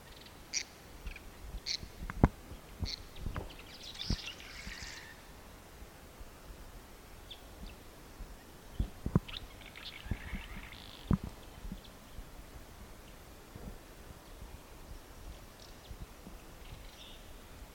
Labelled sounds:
Whiskered Tern (Chlidonias hybrida)
- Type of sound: call